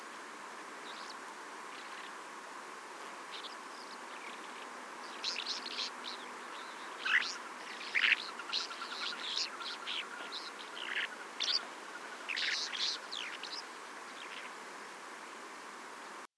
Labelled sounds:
Calandra Lark (Melanocorypha calandra)
- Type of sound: flight call
- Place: Siyazan, Azerbaijan
- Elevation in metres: -30
- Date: 2017-10-22 12:30